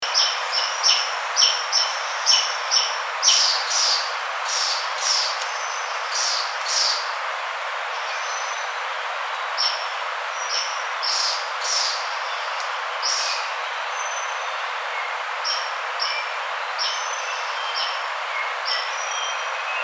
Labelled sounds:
Javan Tesia (Tesia superciliaris)
- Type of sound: call
- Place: Java; Cibodas, above the waterfall, Indonesia
- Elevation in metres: 1900
- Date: 2012-11-05 10:00